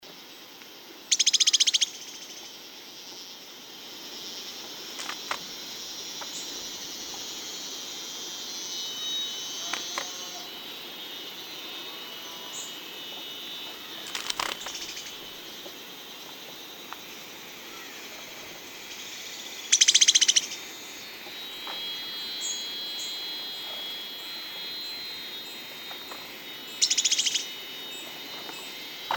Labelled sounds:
Mottle-cheeked Tyrannulet (Phylloscartes ventralis)
- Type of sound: song
- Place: Conceicao de Ibitipoca, MG, Brazil
- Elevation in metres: 1500
- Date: 2001-03-14 08:50
- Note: forest edge - natural song of three individuals in low trees beside road